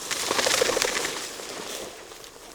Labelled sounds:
Solitary Snipe (Gallinago solitaria)
- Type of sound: flight call
- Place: Argalant, Töv, Mongolia
- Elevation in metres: 1400
- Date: 2022-09-09 18:00